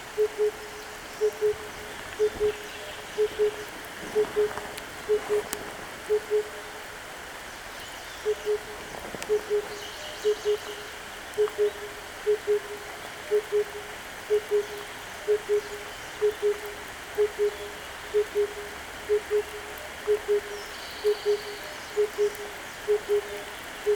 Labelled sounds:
Oriental Cuckoo (Cuculus optatus)
- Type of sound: song